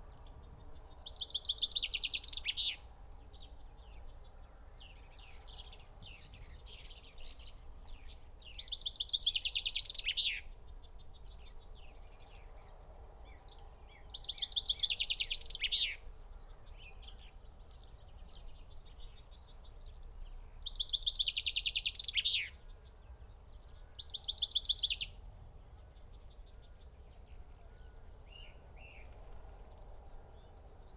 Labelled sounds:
Common Chaffinch (Fringilla coelebs)
- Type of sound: song